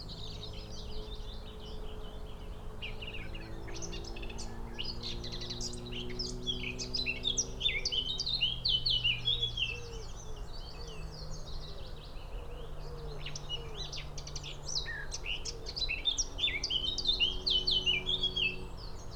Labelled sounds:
Eurasian Blackcap (Sylvia atricapilla)
- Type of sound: song